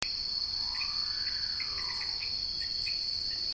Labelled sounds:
Wattled Guan (Aburria aburri)
- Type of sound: song
- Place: Cerro de la Paz, nr. Serrania de los Yariguies, mun. Zapatoca Santande, Colombia
- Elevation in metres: 1300